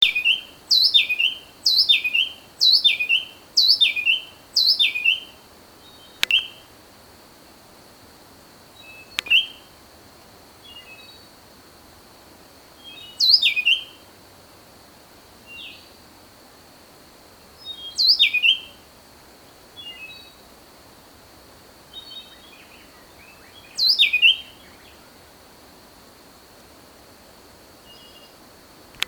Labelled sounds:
Grey-breasted Wood Wren (Henicorhina leucophrys)
- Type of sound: song
- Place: Mesenia Santa Ines, Andes Antioquia, Colombia
- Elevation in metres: 2400
- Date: 2014-06-29 09:00